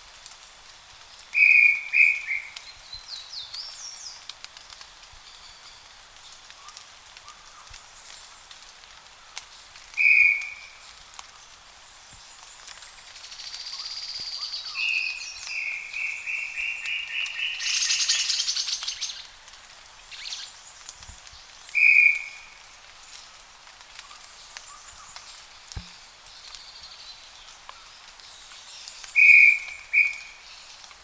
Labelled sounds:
Brown Tinamou (Crypturellus obsoletus)
- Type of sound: song